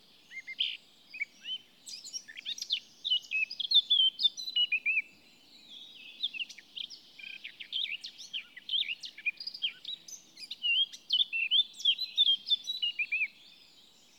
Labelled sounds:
Eurasian Blackcap (Sylvia atricapilla)
- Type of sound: song
- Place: Almbacken, Säterdalen, Sweden
- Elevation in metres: 130
- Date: 2014-05-29 05:55